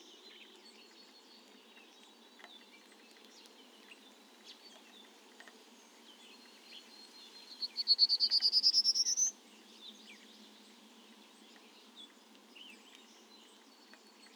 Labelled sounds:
Prairie Warbler (Setophaga discolor)
- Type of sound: song